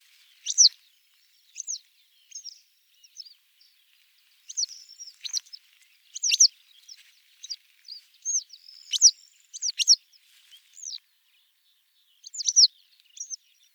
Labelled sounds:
Western Yellow Wagtail (Motacilla flava)
- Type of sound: call, flight call, song
- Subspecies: feldegg
- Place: Izvoarele, Comuna Izvoarele, Județul Tulcea, Romania
- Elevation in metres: 170
- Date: 2014-05-04 19:30